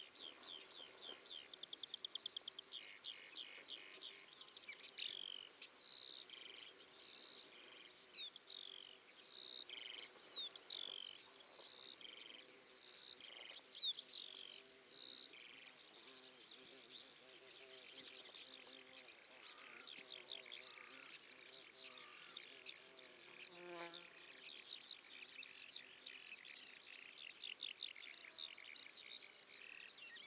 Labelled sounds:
Japanese Quail (Coturnix japonica)
- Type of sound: song